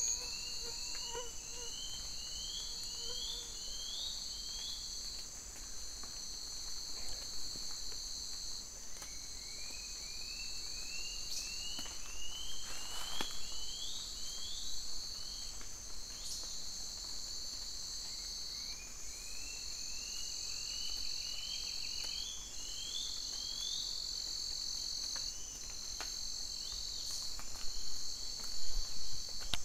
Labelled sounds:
Grey Antwren (Myrmotherula menetriesii)
- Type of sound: song